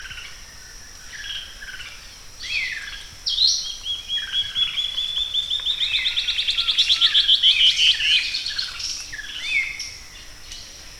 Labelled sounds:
Band-tailed Antbird (Hypocnemoides maculicauda)
- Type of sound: song
- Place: Rio Cristalino Jungle Lodge, Mato Grosso, Brazil
- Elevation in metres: 200
- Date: 2005-07-23 07:15